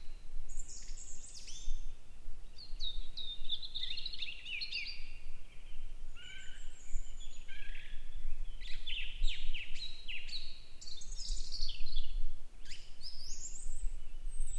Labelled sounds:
Song Thrush (Turdus philomelos)
- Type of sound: song